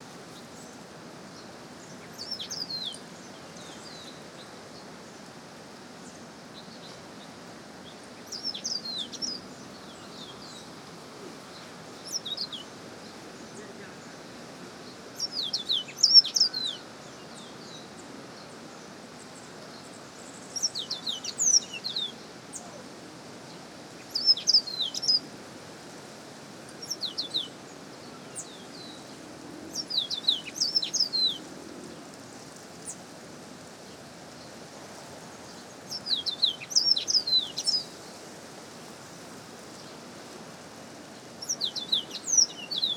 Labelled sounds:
Yellow-fronted Canary (Crithagra mozambica)
- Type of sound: song
- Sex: male
- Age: adult
- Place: Grand Gaube, Rivière du Rempart District, Mauritius
- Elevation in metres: 10
- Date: 2023-09-11 10:00